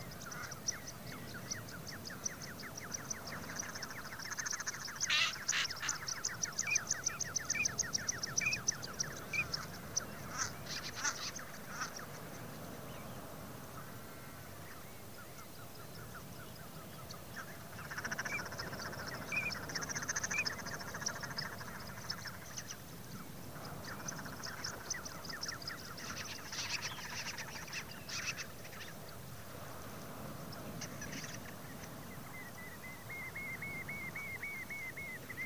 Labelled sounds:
Common Shelduck (Tadorna tadorna)
- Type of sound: nocturnal flight call